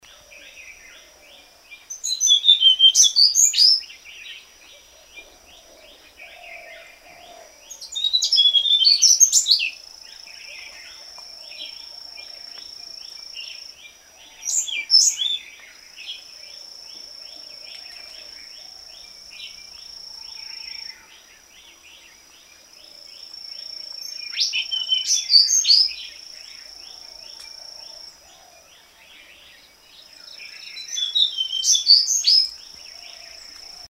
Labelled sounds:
Pale-chinned Blue Flycatcher (Cyornis poliogenys)
- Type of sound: song
- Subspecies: poliogenys
- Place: Tea plantation, Golaghat, Assam, India
- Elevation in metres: 80
- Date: 2012-11-24 11:30